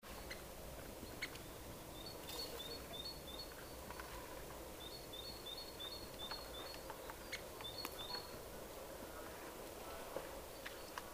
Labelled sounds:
Lesser Spotted Woodpecker (Dryobates minor)
- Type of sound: call
- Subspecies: hortorum
- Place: Pomiechowo by Wkra River, Poland
- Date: 2010-03-07 11:30
- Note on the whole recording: Ssp: hortorum. call male probably antagonistic to green woodpecker